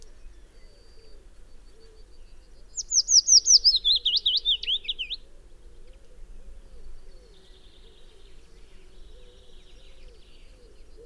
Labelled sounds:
Willow Warbler (Phylloscopus trochilus)
- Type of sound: song
- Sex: male
- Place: Ryedale District (near Helperthorpe), North Yorkshire, England, United Kingdom
- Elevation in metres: 80
- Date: 2011-07-02 08:12